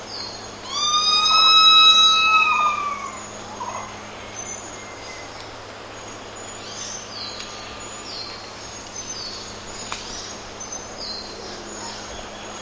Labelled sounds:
Philippine Megapode (Megapodius cumingii)